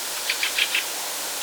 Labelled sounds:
Fieldfare (Turdus pilaris)
- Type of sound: nocturnal flight call
- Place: Wetteraukreis (near Frankfurt am Main), Darmstadt, Hessen, Germany
- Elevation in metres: 120
- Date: 2020-10-18 01:30
- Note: some Thrush Turdus spec